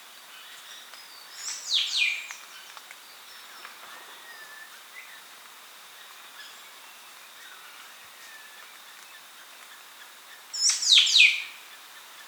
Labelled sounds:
Malia (Malia grata)
- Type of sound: call